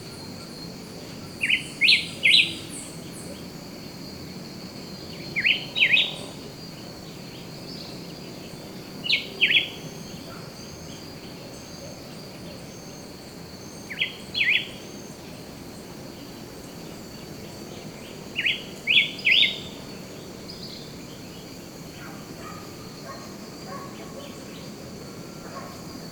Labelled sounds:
Black-whiskered Vireo (Vireo altiloquus)
- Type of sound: song